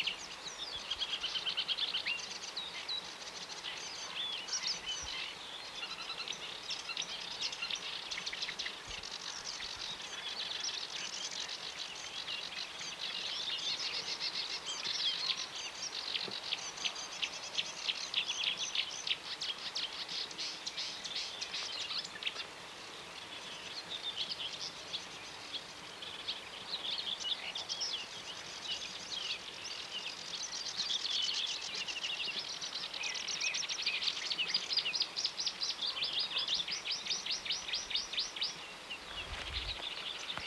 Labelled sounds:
Marsh Warbler (Acrocephalus palustris)
- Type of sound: song